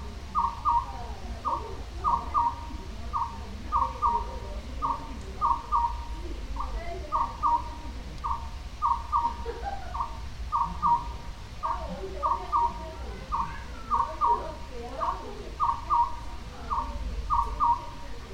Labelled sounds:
Oriental Scops Owl (Otus sunia)
- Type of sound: song